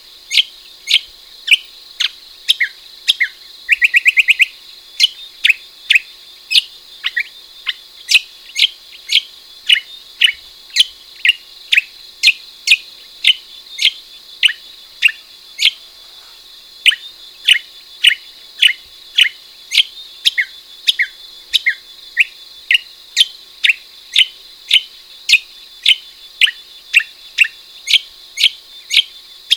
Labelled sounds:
Indonesian Honeyeater (Lichmera limbata)